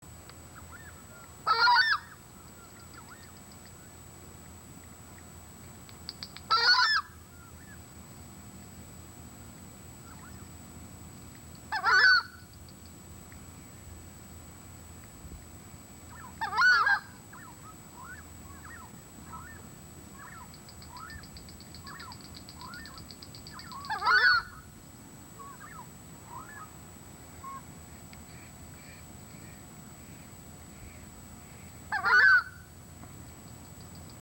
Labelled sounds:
Southern Screamer (Chauna torquata)
- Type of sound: call, duet
- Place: Vale do Canal São Gonçalo - Rio grande, Rio Grande do Sul, Brazil
- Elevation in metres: 0
- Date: 2007-08-05 10:08